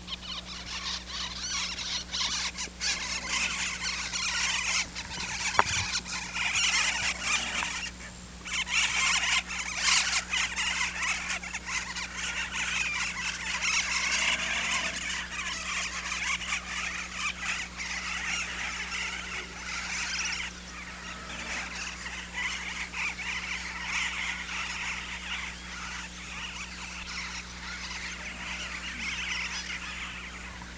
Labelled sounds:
Blue-crowned Parakeet (Thectocercus acuticaudatus)
- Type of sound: flight call
- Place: Caño Orosi, Finca Candalayes, Vereda Candalayes, Trinidad, Casanare, Colombia
- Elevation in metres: 180
- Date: 2012-07-15 08:00
- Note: Bandada 50 aves en vuelo a dormidero. Sabana.Reference:OHMJPLBB